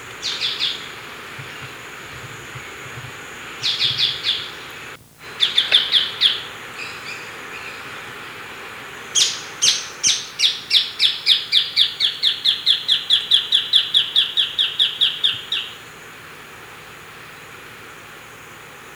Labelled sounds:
Choco Tapaculo (Scytalopus chocoensis)
- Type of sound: call